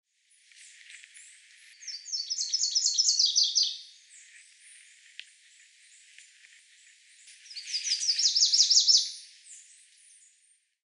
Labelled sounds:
Slate-throated Whitestart (Myioborus miniatus)
- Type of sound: song
- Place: Sierra de Ocotitlan, Mexico
- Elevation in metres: 1450
- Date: 2016-03-01 13:00